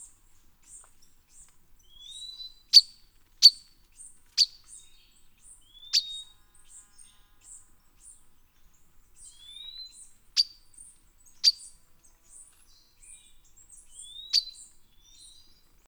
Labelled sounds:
Buffy Tuftedcheek (Pseudocolaptes lawrencii)
- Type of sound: call